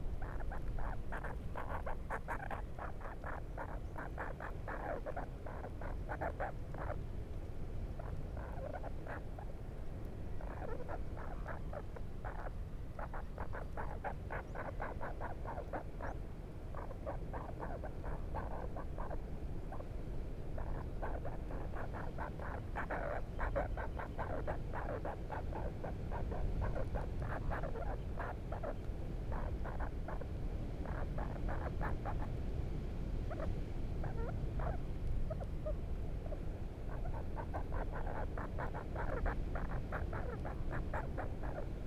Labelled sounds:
Manx Shearwater (Puffinus puffinus)
- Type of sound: call
- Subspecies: puffinus
- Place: Marloes and St. Brides, Pembrokeshire, Wales, United Kingdom
- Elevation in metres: 30
- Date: 2016-05-22 06:56